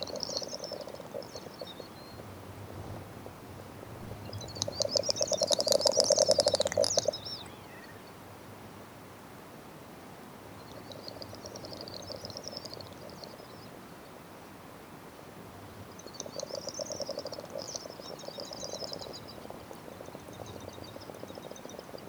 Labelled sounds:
Great Snipe (Gallinago media)
- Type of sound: song